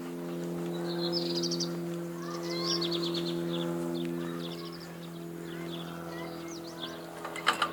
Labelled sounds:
Common Redstart (Phoenicurus phoenicurus)
- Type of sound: aberrant, song
- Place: Wenslingen, Sissach, Basel-Landschaft, Switzerland
- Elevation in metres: 550
- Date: 2015-04-16 09:00